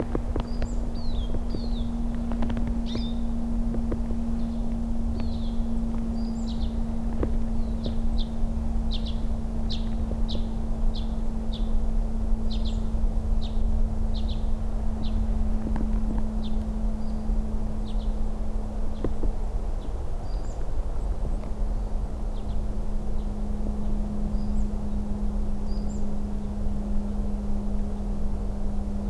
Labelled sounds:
Lesser Redpoll (Acanthis cabaret)
- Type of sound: flight call
- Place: WANNE Eglise (near Trois-Ponts), Liège, Région Wallonne, Belgium
- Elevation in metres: 480
- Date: 2023-02-15 10:30